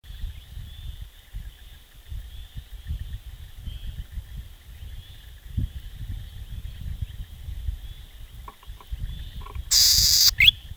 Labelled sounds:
Golden-headed Cisticola (Cisticola exilis)
- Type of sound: song
- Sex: male
- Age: adult
- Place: Waggarandall, Moira Shire, Victoria, Australia
- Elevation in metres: 130
- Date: 2021-09-04 08:00
- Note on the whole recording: Acoustic recording taken during environmental water delivery to Moodie Swamp